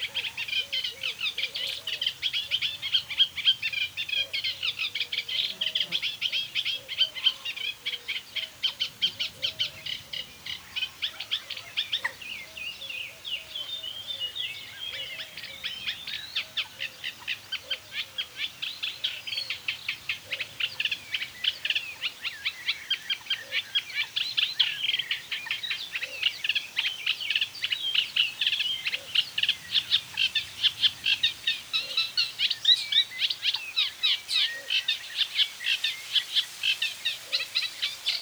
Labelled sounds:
Eurasian Reed Warbler (Acrocephalus scirpaceus)
- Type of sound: song